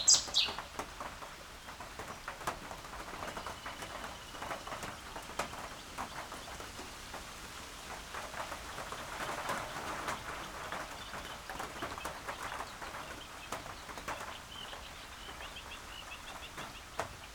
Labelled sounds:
Cetti's Warbler (Cettia cetti)
- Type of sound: song